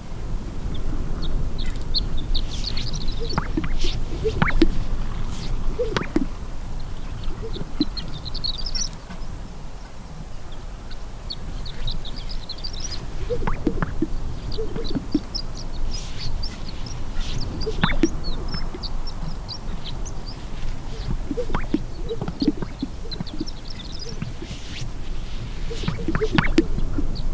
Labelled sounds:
Sage Grouse (Centrocercus urophasianus)
- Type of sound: song